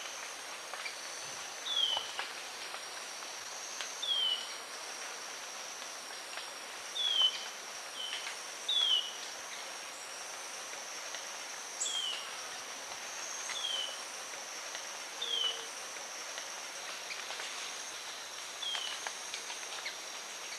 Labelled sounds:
Alagoas Antwren (Myrmotherula snowi)
- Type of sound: song